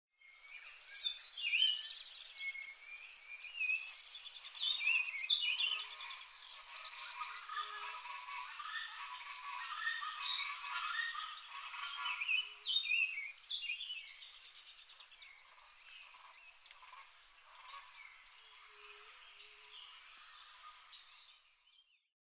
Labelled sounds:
Scaled Piculet (Picumnus squamulatus)
- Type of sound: call
- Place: Yacambu NP, Lara, Venezuela
- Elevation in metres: 1300
- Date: 1997-03-09 10:30
- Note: ID certainty 100%. (Archiv. tape 56 side A track 14 seq. A)